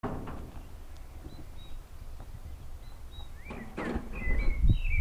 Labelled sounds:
Great Tit (Parus major)
- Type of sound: call
- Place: lora del río, sevilla, andalucía, Spain
- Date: 2014-03-15